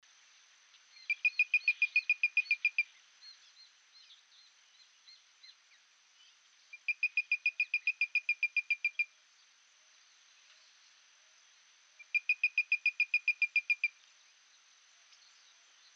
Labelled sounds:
Olive-crowned Crescentchest (Melanopareia maximiliani)
- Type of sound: song
- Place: North-east of La Para, Mar Chiquita, Córdoba, Argentina
- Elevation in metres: 80
- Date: 1991-04-05 00:00